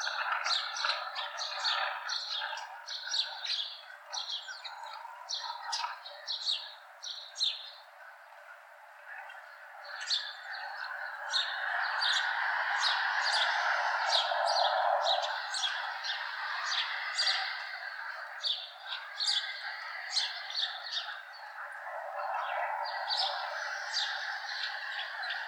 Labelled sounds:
Eurasian Tree Sparrow (Passer montanus)
- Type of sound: song